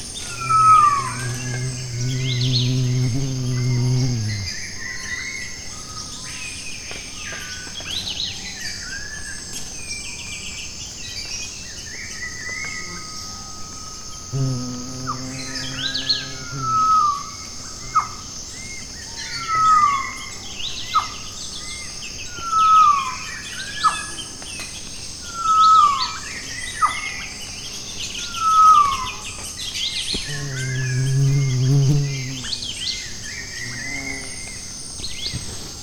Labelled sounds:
Pavonine Quetzal (Pharomachrus pavoninus)
- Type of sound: song